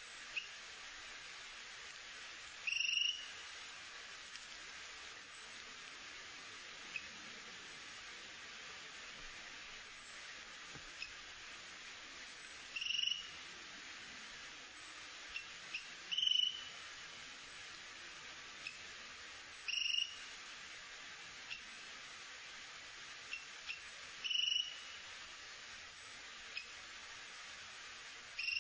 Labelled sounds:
Eared Pygmy Tyrant (Myiornis auricularis)